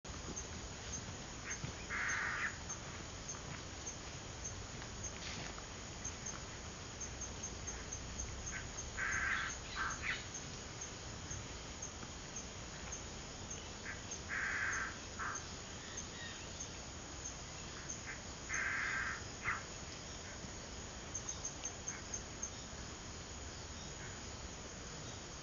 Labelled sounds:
Mato Grosso Antbird (Cercomacra melanaria)
- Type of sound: call
- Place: Aquidauana, Mato Grosso do Sul, Brazil
- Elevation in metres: 130
- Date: 2022-07-23 15:45
- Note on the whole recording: Calling from shrubs and brush 1-2 m above ground along banks of river